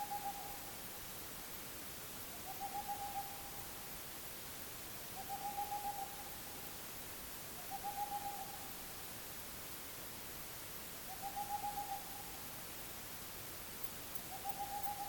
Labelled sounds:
Boreal Owl (Aegolius funereus)
- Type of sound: song